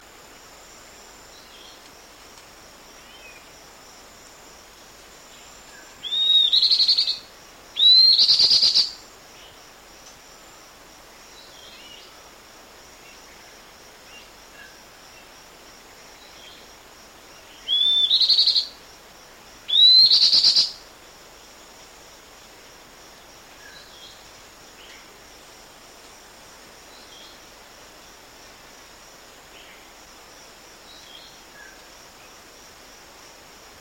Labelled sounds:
Spot-necked Babbler (Stachyris strialata)
- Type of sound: call
- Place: Ho Ke Go, Vietnam
- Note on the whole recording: Previously published on AVoCet as AV5631. Certainty: 100%. ID determined by: not specifically indicated; recordist normally sees birds recorded and indicates if any question; matches XC cuts. GPS: for Ke Go, Threatened Birds of Asia. Habitat: in dense bamboo. series of different calls Recorded June 14-19, 1994